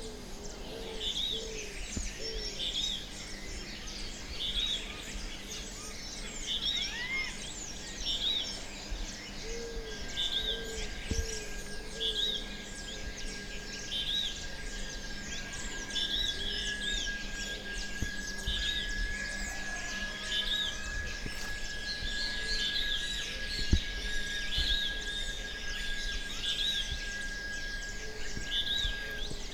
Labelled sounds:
Yellow-bellied Elaenia (Elaenia flavogaster)
- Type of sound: dawn song